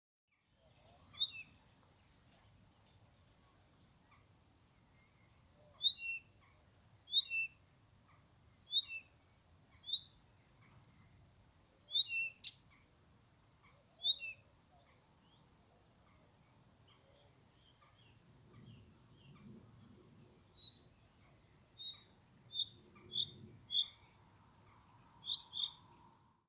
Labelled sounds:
Blyth's Reed Warbler (Acrocephalus dumetorum)
- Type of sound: imitation, song
- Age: adult
- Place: Netevallei, Lier Anderstad, Belgium
- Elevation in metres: 10
- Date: 2022-06-26 19:47
- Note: This rarity in the Benelux was discovered in the morning and stayed very vocal all day. Around 0:20 of this recording, the bird appears to start mimicking Bluethroat's song intro (continuing on XC734343). Exceptionally recorded with smartphone Samsung J6